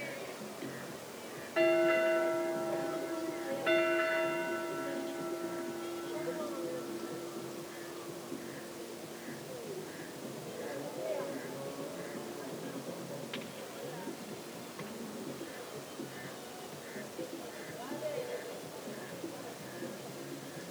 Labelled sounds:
Mallard (Anas platyrhynchos)
- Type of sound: nocturnal flight call